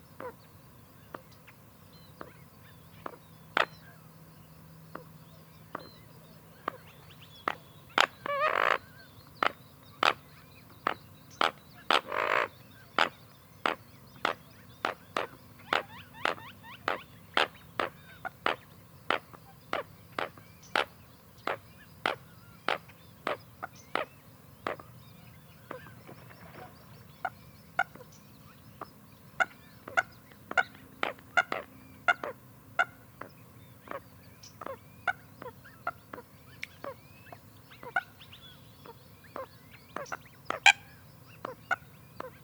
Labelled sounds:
American Coot (Fulica americana)
- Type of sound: call